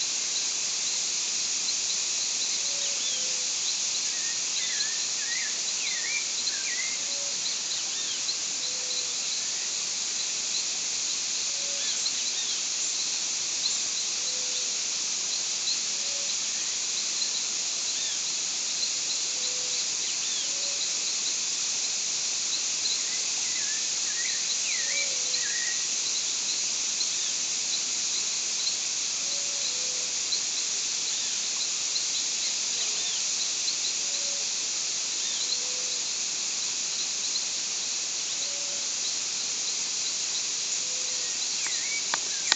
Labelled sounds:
Spectacled Thrush (Turdus nudigenis)
- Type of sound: song